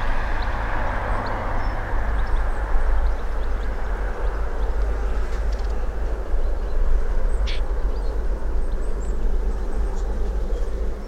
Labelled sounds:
Common Whitethroat (Curruca communis)
- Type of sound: begging call